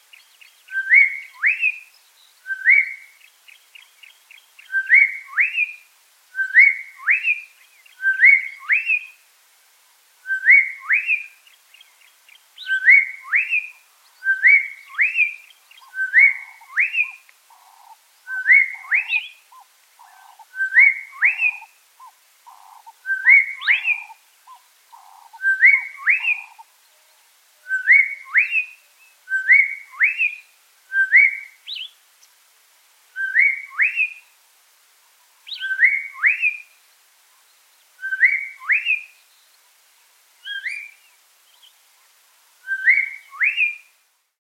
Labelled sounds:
Southern Boubou (Laniarius ferrugineus)
- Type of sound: duet